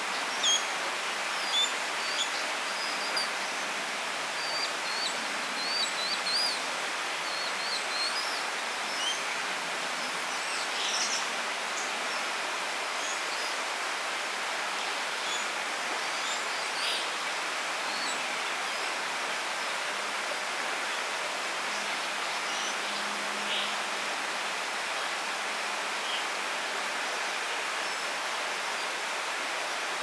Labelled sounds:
Rose-throated Becard (Pachyramphus aglaiae)
- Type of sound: call
- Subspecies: albiventris
- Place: Puente San Nicolas, Carretera 16-La Colorada a Yécora, Sonora, Mexico
- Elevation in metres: 650
- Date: 2015-08-15 12:50
- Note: Thorn scrub on the edge of a river with riparian. High pass filter ran and amplified